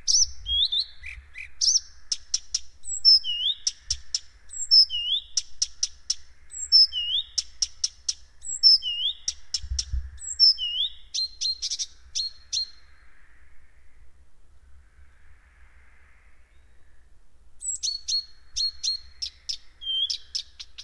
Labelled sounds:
Blyth's Reed Warbler (Acrocephalus dumetorum)